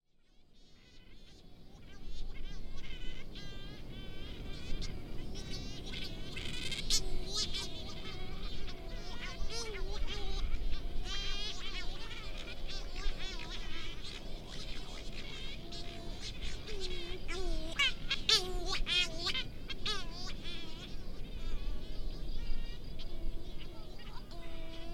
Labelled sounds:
Cory's Shearwater (Calonectris borealis)
- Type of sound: flight call
- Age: adult
- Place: Pico da Vigia, Santa Barbara, Portugal
- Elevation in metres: 110
- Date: 2022-07-24 22:00
- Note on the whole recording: Birds calling as starting to arrive at cliffs where nesting; large rafts seen offshore whilst still light. Recording made few minutes after that featured as XC744868